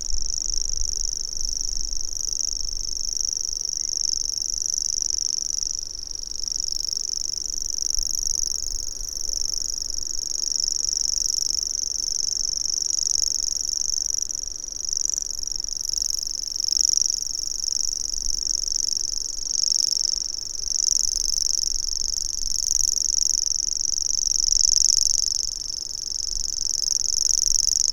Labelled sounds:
Common Grasshopper Warbler (Locustella naevia)
- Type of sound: song